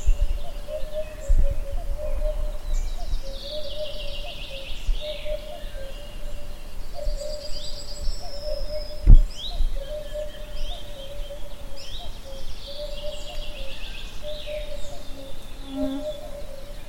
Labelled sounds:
Eurasian Hoopoe (Upupa epops)